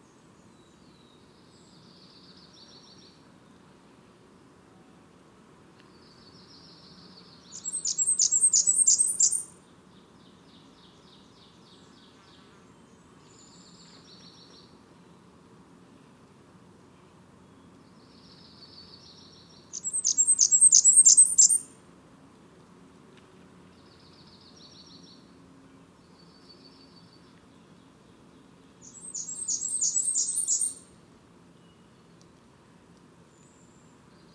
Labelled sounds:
Blackburnian Warbler (Setophaga fusca)
- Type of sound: song